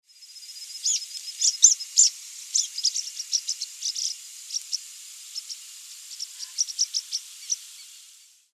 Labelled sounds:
Yellowish Pipit (Anthus lutescens)
- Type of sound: song
- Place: Acambuco, Tartagal, Salta, Argentina
- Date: 2005-06-10